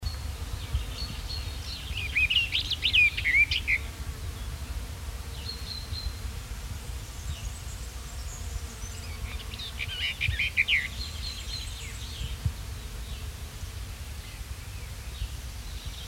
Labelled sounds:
Western Orphean Warbler (Curruca hortensis)
- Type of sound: song
- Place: Ex208, 350 m N La Vid Torrejon el Rubio, PN Monfragüe, Extremadura, Spain
- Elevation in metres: 260
- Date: 2014-04-06 08:00